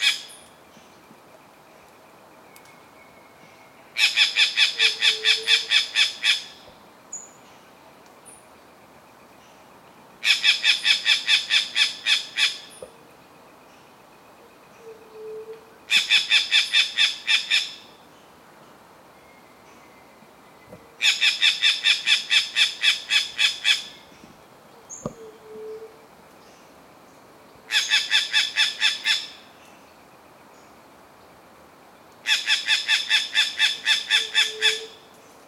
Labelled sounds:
Green Jay (Cyanocorax luxuosus)